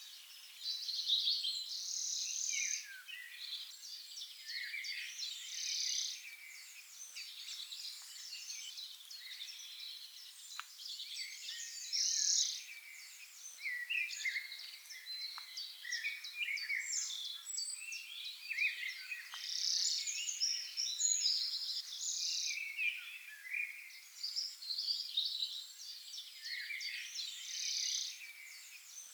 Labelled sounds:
Lesser Redpoll (Acanthis cabaret)
- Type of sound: song
- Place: Bleekersvallei (near De Koog), Texel, North Holland, Netherlands
- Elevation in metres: 10
- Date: 2023-05-06 05:56